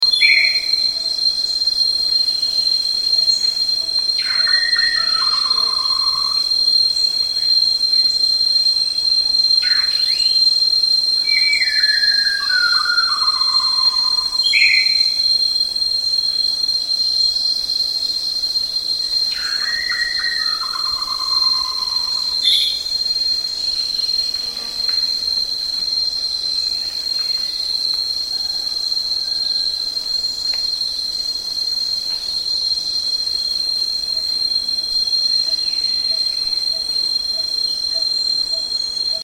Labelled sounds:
White-browed Shama (Copsychus luzoniensis)
- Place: Mount Makiling, Luzon, Philippines
- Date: 2009-04-19 09:30